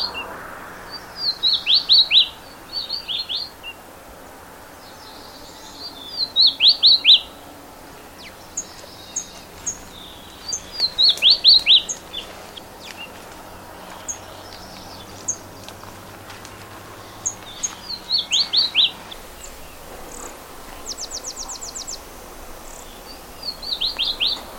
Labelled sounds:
Chestnut-crowned Bush Warbler (Cettia major)
- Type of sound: song